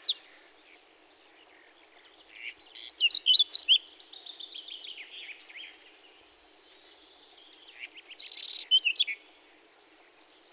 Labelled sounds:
Whinchat (Saxicola rubetra)
- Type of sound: song